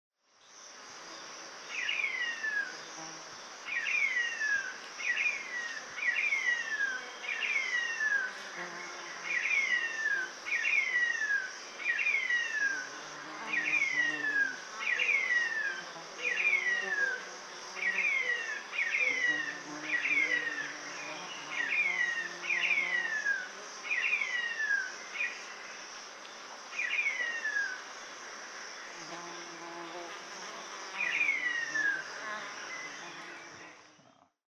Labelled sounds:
Honeyguide Greenbul (Baeopogon indicator)